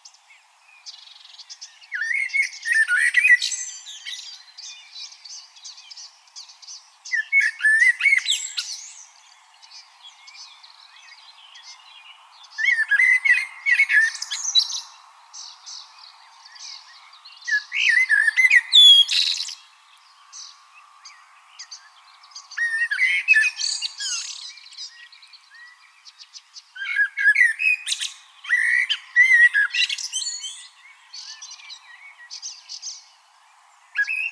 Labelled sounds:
Common Blackbird (Turdus merula)
- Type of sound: song